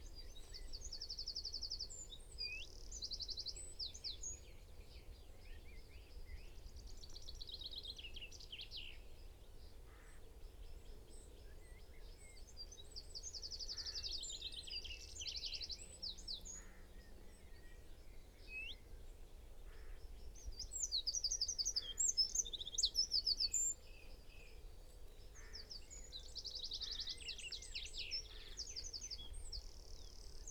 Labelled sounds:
Willow Warbler (Phylloscopus trochilus)
- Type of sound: call, song
- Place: Ryedale District (near West Lutton), North Yorkshire, England, United Kingdom
- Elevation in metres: 100
- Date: 2015-06-08 07:07